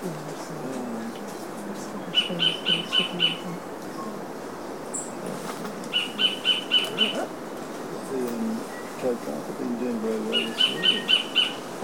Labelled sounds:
Sacred Kingfisher (Todiramphus sanctus)
- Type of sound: call